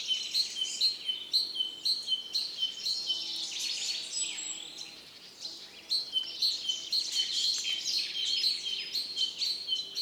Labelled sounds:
Great Tit (Parus major)
- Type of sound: song